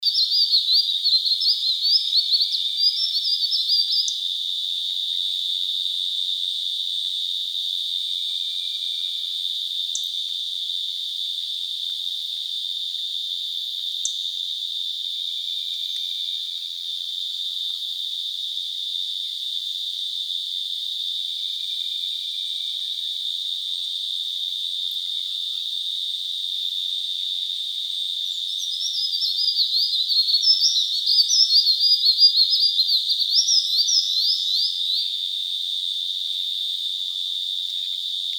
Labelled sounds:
Verditer Flycatcher (Eumyias thalassinus)
- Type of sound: song
- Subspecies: thalassoides
- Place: Bakalalan-Bario Rd, Sarawak, Indonesia
- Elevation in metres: 1250
- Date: 2014-04-15 11:46